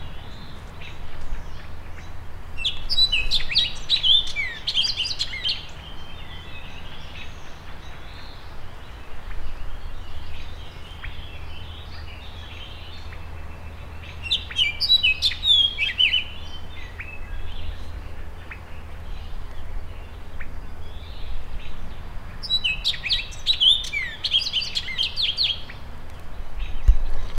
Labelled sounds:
Orchard Oriole (Icterus spurius)
- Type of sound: song